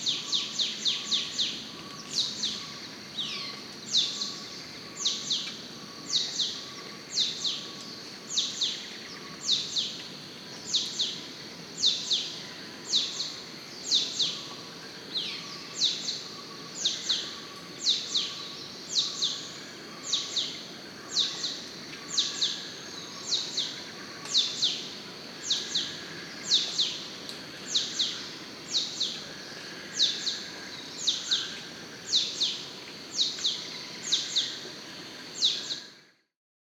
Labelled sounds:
Mountain Bulbul (Ixos mcclellandii)
- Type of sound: call